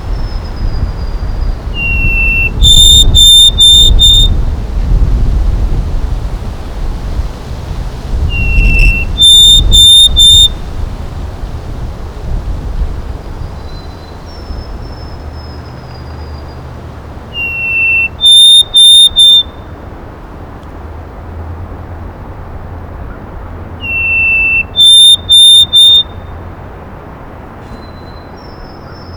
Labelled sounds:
White-throated Sparrow (Zonotrichia albicollis)
- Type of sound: song